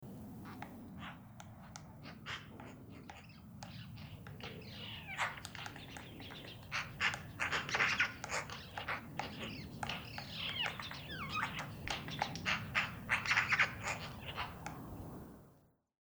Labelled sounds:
Eurasian Magpie (Pica pica)
- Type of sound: song
- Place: Høsbjør, Ringsaker, County of Hedmark, Norway
- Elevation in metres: 150
- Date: 2019-01-17 13:09